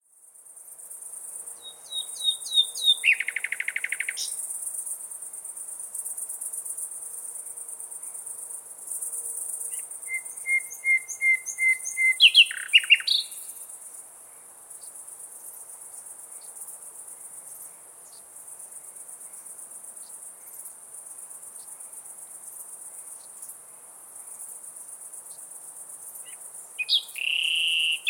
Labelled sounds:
Common Nightingale (Luscinia megarhynchos)
- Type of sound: song
- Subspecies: megarhynchos
- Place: Gattières, Alpes-Maritimes, Provence-Alpes-Côte d'Azur, France
- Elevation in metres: 100
- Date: 2016-06-21 00:40
- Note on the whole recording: Background orthoptera species: Tettigonia viridissima, Eupholidoptera chabrieri, Pholidoptera femorata. Also Mediterranean Tree Frog (Hyla meridionalis). High-pass filtered